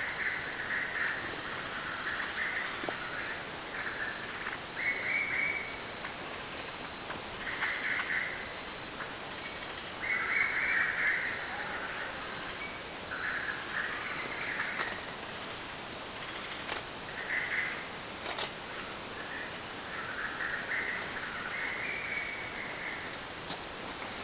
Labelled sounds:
Little Greenbul (Eurillas virens)
- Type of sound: call